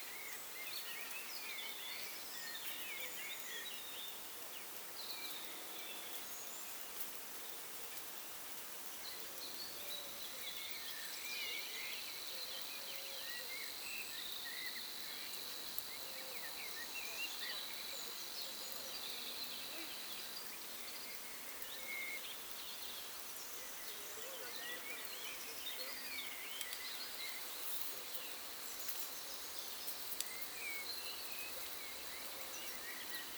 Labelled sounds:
Savi's Warbler (Locustella luscinioides)